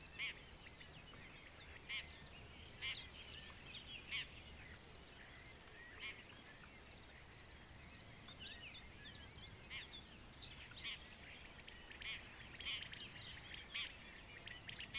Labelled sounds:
Red-backed Shrike (Lanius collurio)
- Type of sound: call